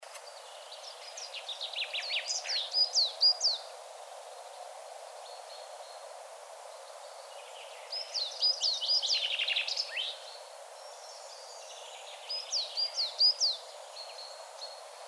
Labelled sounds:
Coal Tit (Periparus ater)
- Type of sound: song
- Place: Kampina, Boxtel, Netherlands
- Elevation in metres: 7
- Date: 2011-03-05 11:45